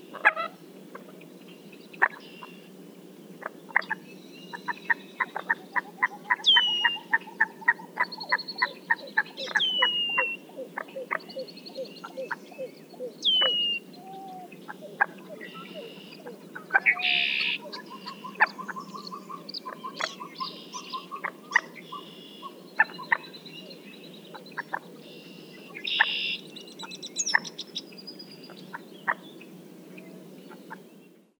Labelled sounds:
Common Gallinule (Gallinula galeata)
- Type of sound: call